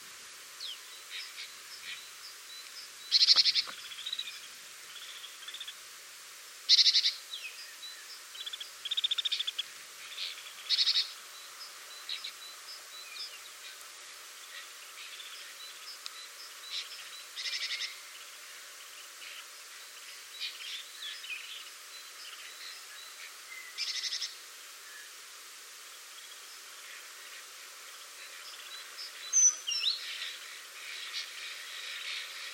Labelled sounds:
Snow Bunting (Plectrophenax nivalis)
- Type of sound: call, flight call
- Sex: male
- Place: Straumsbukta SNI, Norway
- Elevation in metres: 10
- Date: 2014-04-08 07:00
- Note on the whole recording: H4n longterm recording (ab. 10 hours) Parabola self-made mics in stereo